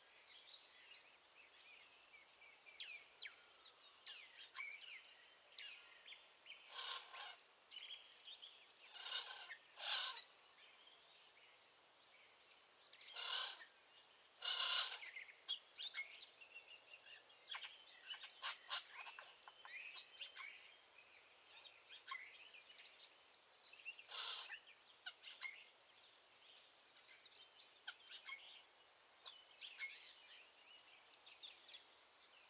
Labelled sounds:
Eurasian Jay (Garrulus glandarius)